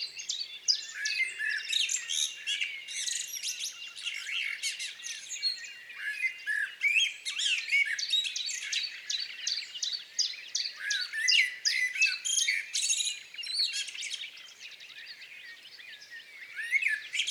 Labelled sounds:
Common Blackbird (Turdus merula)
- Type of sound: song